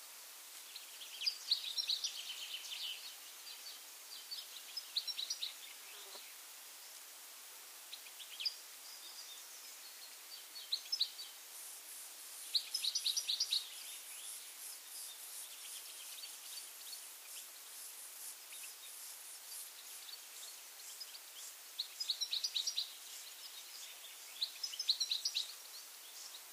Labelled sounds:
European Goldfinch (Carduelis carduelis)